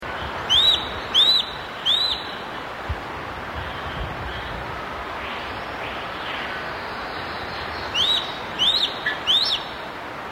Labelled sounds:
White Hawk (Pseudastur albicollis)
- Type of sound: call
- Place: Serranía Cuchilla, Pilón Lajas Biosphere Reserve, Beni, Bolivia
- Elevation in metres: 500
- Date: 1998-10-19 17:36
- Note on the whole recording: At 450 m. LNS #101804